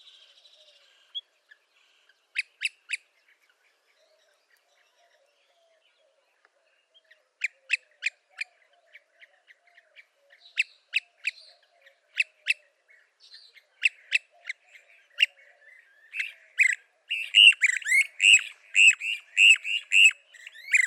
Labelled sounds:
Brown-crested Flycatcher (Myiarchus tyrannulus)
- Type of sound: call